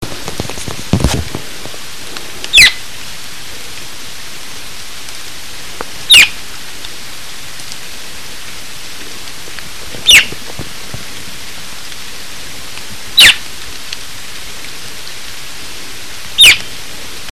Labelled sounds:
Slaty-crowned Antpitta (Grallaricula nana)
- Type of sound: call
- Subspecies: hallsi
- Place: Lepipuerto, Serrania de los Yariguies, Colombia
- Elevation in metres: 2900
- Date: 2005-01-10 14:00